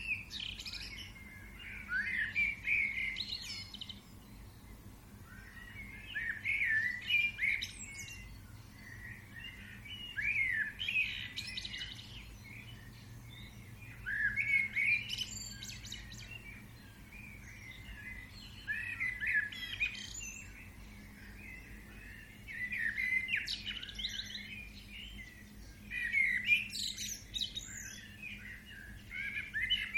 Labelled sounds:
Common Blackbird (Turdus merula)
- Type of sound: song